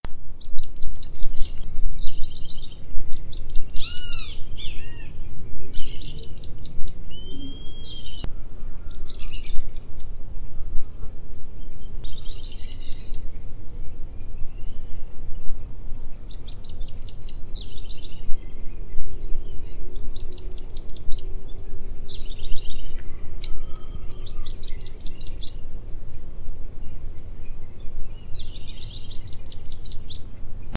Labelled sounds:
Streaked Xenops (Xenops rutilans)
- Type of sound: song
- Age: adult
- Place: Setor Samambaia, mata seca, perto da UFG-Agronomia, Goiânia-Goiás, Brazil
- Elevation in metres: 750
- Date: 2021-01-21 7:20